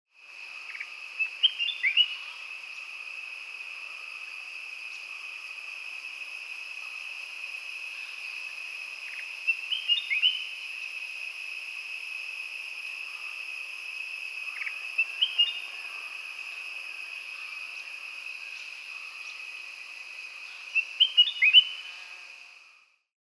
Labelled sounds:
Flame-throated Bulbul (Rubigula gularis)
- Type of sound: song
- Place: Thattekad Bird Sanctuary--Urulanthanni, Idukki County, Kerala, India
- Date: 2017-04-11 10:00